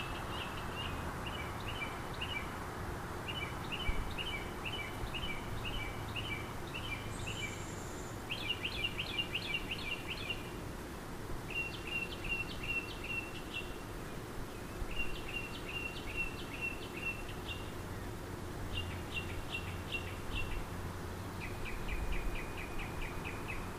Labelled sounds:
Northern Mockingbird (Mimus polyglottos)
- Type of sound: song